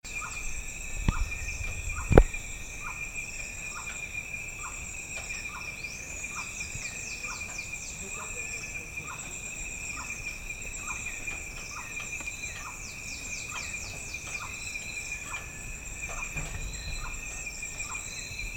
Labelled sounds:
Brown Nightjar (Veles binotatus)
- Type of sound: call
- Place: Tiwai Island Wildlife Sanctuary, Sierra Leone
- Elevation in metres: 130
- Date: 2022-12-06 06:30